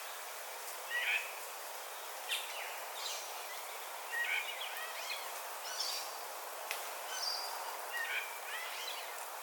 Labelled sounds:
Barred Cuckooshrike (Coracina lineata)
- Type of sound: call
- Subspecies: lineata
- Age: adult
- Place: Dayboro, Moreton Bay Region, Queensland, Australia
- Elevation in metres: 50
- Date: 2019-11-01 10:30
- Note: Extracted from audio captured by an Audiomoth Sensor (quality was superior than that captured from a 'commercial' mike!) Birds were feeding in a native-figtree